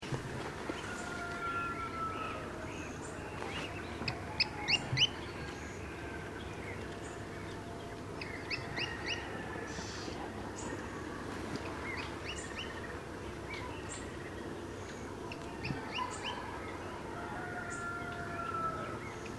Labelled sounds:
Pearly-vented Tody-Tyrant (Hemitriccus margaritaceiventer)
- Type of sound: song
- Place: Ecoparque Los Besotes, Valledupar, Cesar, Colombia
- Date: 2021-11-13 06:00